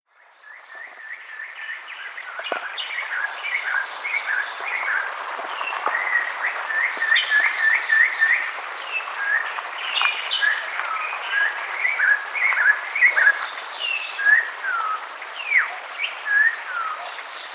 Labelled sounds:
Snowy-crowned Robin-Chat (Cossypha niveicapilla)
- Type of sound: song
- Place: Nr. Rondo Retreat, Kakamega Forest, Kenya
- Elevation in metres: 1600
- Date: 2016-03-24 18:00